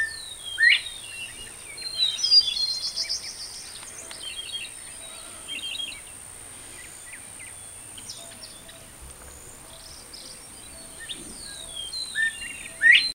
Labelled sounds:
Northern Bobwhite (Colinus virginianus)
- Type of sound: song